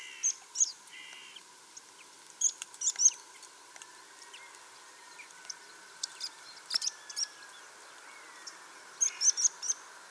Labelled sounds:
Meadow Pipit (Anthus pratensis)
- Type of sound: flight call
- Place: Hermeray, Yvelines, Île-de-France, France
- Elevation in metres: 130
- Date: 2020-10-28 07:30